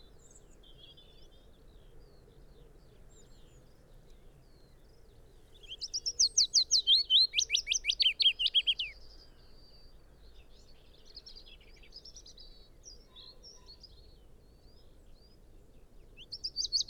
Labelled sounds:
Willow Warbler (Phylloscopus trochilus)
- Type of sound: song